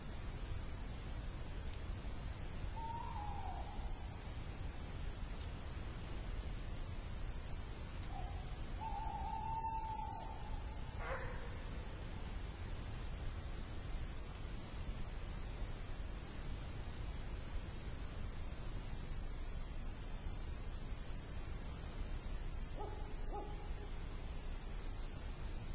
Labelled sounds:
Ural Owl (Strix uralensis)
- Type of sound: alarm call
- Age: adult
- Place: Stožec, Prachatice, Jihočeský kraj, Czech Republic
- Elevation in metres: 950
- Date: 2021-05-10 23:00
- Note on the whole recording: Female?